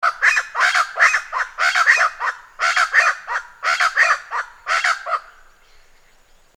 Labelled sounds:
Buff-browed Chachalaca (Ortalis superciliaris)
- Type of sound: canto
- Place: Hotel Fazenda Sete Cidades, Brasileira-PI, Piauí, Brazil
- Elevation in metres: 220
- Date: 2014-07-12 16:25